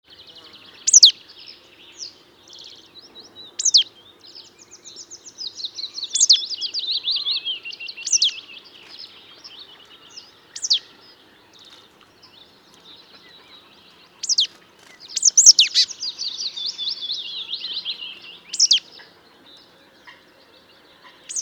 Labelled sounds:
Marsh Tit (Poecile palustris)
- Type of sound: call
- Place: Hornborgarsjön, Västergötland, Sweden
- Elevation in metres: 120
- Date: 2011-04-30 08:58